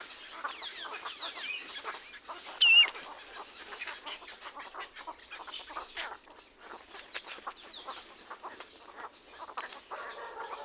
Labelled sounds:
Western Cattle Egret (Bubulcus ibis)
- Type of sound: call, hatchling or nestling
- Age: adult, nestling
- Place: Castries, St Lucia
- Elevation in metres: 20
- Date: 1998-03-04 06:00
- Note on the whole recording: calls at colony